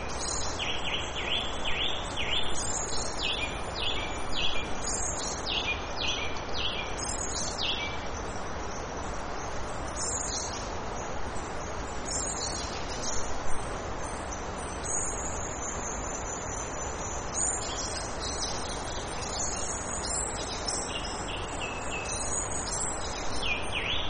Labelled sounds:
Ochre-breasted Tanager (Chlorothraupis stolzmanni)